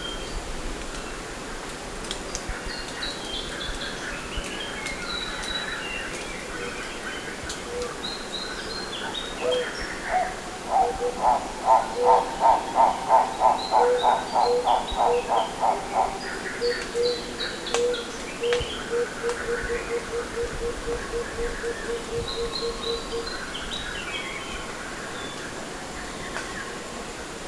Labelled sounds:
Fischer's Turaco (Tauraco fischeri)
- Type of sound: song